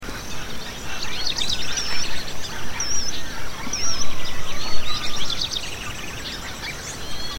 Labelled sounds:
Ochre-lored Flatbill (Tolmomyias flaviventris)
- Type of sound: ? song
- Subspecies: flaviventris
- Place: Paragominas, PA, Brazil, Bacia
- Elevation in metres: 245
- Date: 2010-10-08 06:09